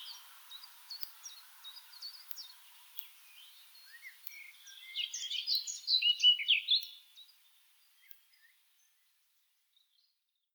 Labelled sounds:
Eurasian Blackcap (Sylvia atricapilla)